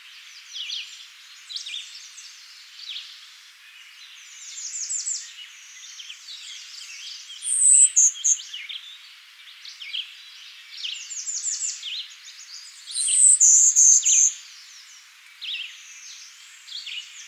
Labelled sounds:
Golden-winged Warbler (Vermivora chrysoptera)